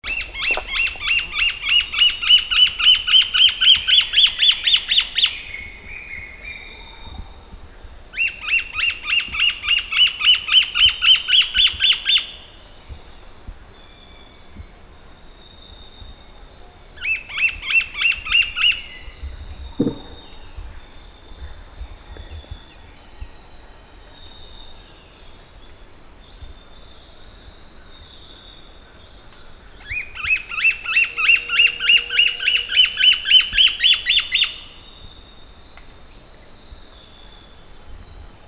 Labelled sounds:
Wing-banded Antbird (Myrmornis torquata)
- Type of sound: song
- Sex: male
- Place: Machadinho d'Oeste, Rondônia, Brazil
- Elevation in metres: 90
- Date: 2014-02-09 09:30